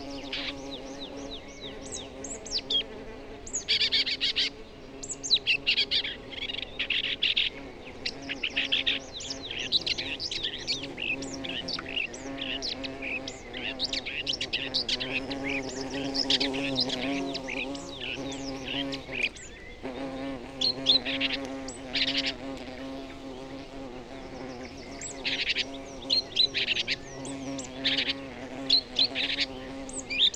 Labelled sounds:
Red-backed Shrike (Lanius collurio)
- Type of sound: song